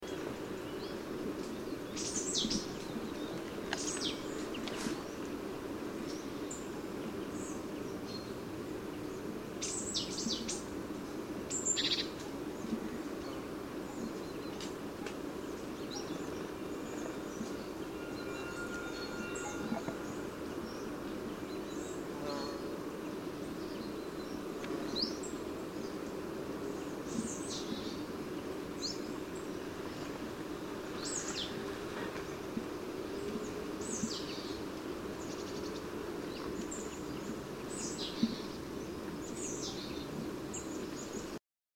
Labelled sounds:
Great Tit (Parus major)
- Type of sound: call, song
- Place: Brénod, Ain, Auvergne-Rhône-Alpes, France
- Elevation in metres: 1000
- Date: 2018-10-13 10:00